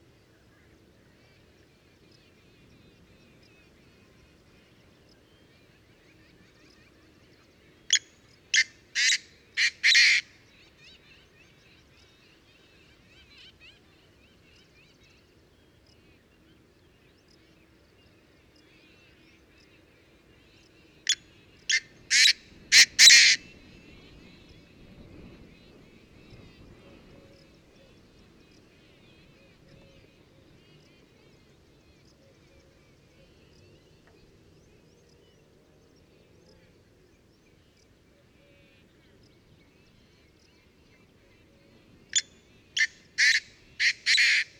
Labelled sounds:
Painted Francolin (Francolinus pictus)
- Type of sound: call